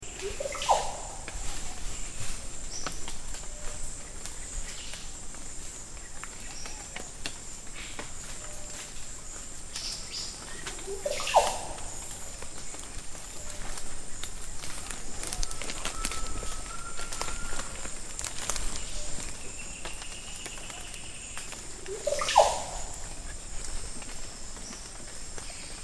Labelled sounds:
Russet-backed Oropendola (Psarocolius angustifrons)
- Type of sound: song
- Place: Orellana, Ecuador
- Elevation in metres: 240
- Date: 2012-12-19 15:30